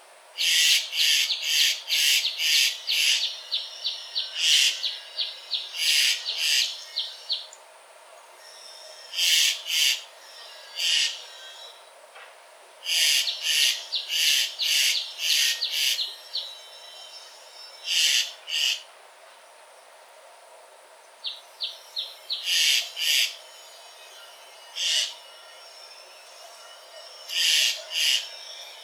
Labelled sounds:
Eurasian Jay (Garrulus glandarius)